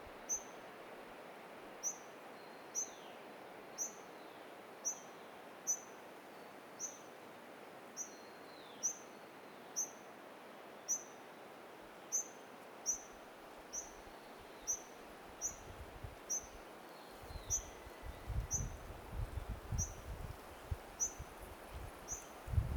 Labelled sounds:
Taiwan Rosefinch (Carpodacus formosanus)
- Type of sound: call